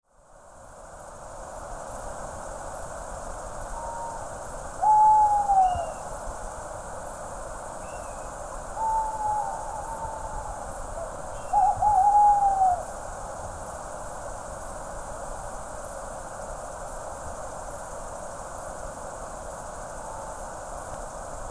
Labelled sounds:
Tawny Owl (Strix aluco)
- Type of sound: song
- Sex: male
- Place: Corenc, France
- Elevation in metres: 750
- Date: 2016-08-29 22:00